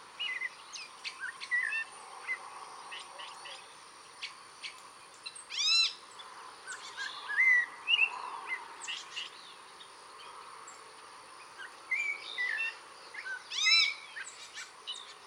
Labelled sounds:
Great Kiskadee (Pitangus sulphuratus)
- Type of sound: song